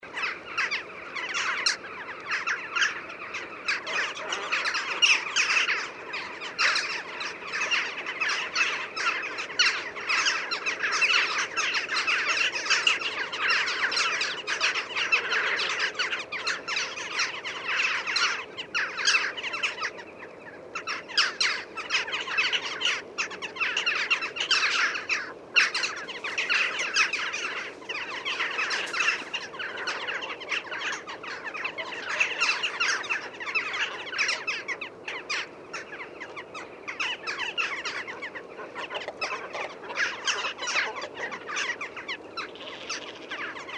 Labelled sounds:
Western Jackdaw (Coloeus monedula)
- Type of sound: call
- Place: Estany d'Ivars-Vilasana, El Pla d'Urgell, Catalunya, Spain
- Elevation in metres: 240
- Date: 2018-11-24 18:15